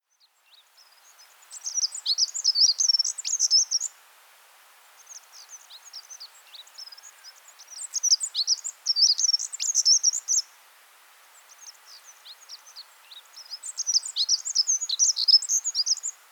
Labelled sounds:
Black-throated Accentor (Prunella atrogularis)
- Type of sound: song
- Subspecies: huttoni
- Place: Ili-Alatau NP, Karasay District, Almaty Province, Kazakhstan
- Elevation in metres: 2500
- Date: 2017-05-17 10:30
- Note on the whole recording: sound of stream on background